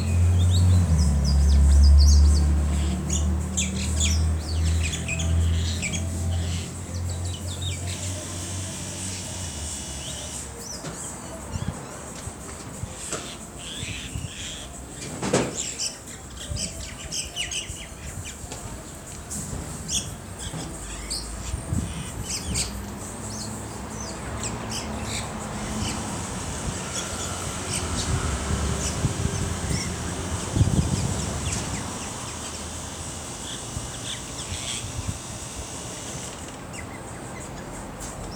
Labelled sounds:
Common Myna (Acridotheres tristis)